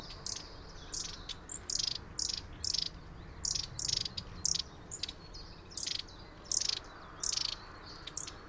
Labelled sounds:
Long-tailed Tit (Aegithalos caudatus)
- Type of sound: call
- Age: adult
- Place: Suedsee, Laupheim, Biberach, Tübingen, Baden-Württemberg, Germany
- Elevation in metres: 500
- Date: 2023-04-14 12:00